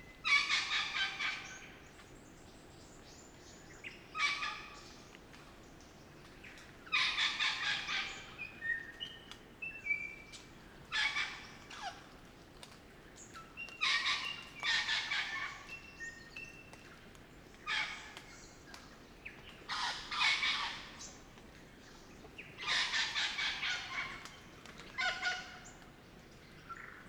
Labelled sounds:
Crimson Rosella (Platycercus elegans)